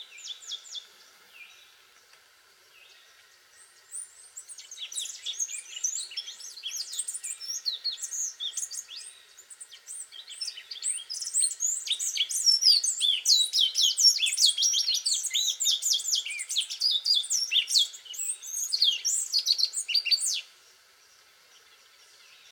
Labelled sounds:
Pale-naped Brushfinch (Atlapetes pallidinucha)
- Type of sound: song